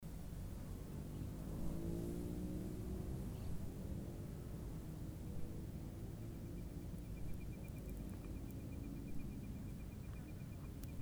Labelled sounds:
Darwin's Nothura (Nothura darwinii)
- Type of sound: song
- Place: Estancia La Malvina, Santa Rosa, Capital, La Pampa, Argentina
- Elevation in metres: 130
- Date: 2011-11-12 14:30
- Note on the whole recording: RPB. With the Daniela Acevedo collaboration. The same individual